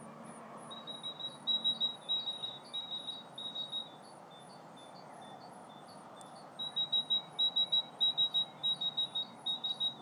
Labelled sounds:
Great Tit (Parus major)
- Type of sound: song
- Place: Kornettvägen, Saltsjöbaden, Stockholms län, Sweden
- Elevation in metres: 50
- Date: 2017-05-05 16:04